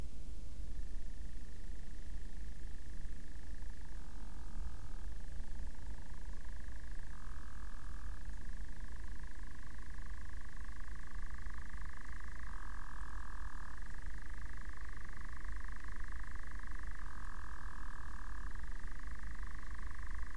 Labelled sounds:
European Nightjar (Caprimulgus europaeus)
- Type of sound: song
- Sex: male
- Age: adult
- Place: Bishops Wood, near Chipnall, Shropshire/Staffordshire, England, United Kingdom
- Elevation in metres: 140
- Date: 2020-05-27 02:00